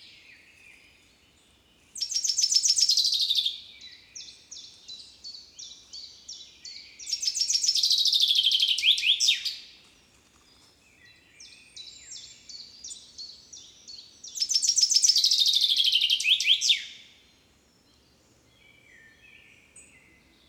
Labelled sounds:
Common Chaffinch (Fringilla coelebs)
- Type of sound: song